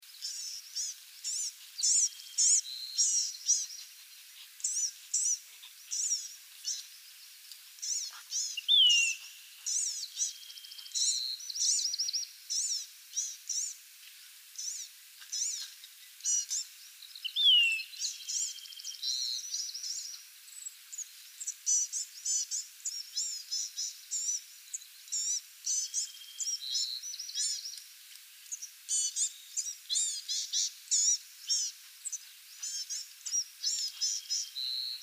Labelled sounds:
Blue-grey Gnatcatcher (Polioptila caerulea)
- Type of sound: song
- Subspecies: obscura
- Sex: male
- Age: adult
- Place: Mike's Sky Rancho, Sierra San Pedro Martir, Baja California, Mexico
- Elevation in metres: 1200
- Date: 2021-05-19 06:04
- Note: not seen; f.k.a. P. c. amoenissima